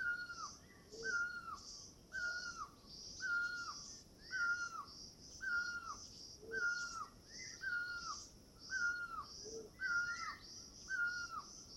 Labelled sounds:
Nepal Fulvetta (Alcippe nipalensis)